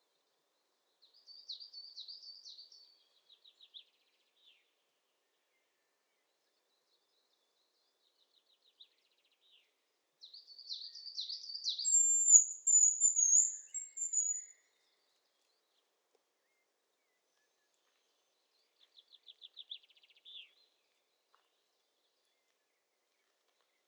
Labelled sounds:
Hazel Grouse (Tetrastes bonasia)
- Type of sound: song